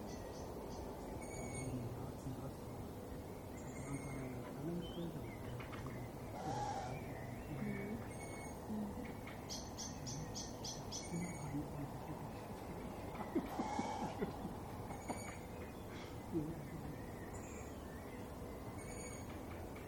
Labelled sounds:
Long-eared Owl (Asio otus)